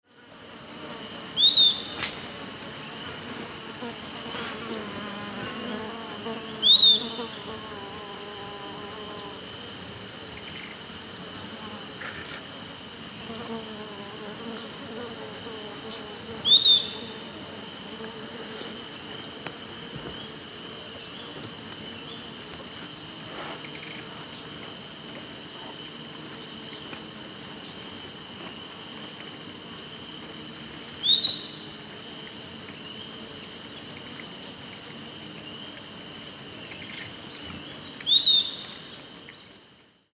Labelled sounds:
Piratic Flycatcher (Legatus leucophaius)
- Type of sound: call
- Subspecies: leucophaius
- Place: Pastaza: chacra 7 km N Canelos, Ecuador
- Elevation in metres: 700
- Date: 1996-09-18 10:20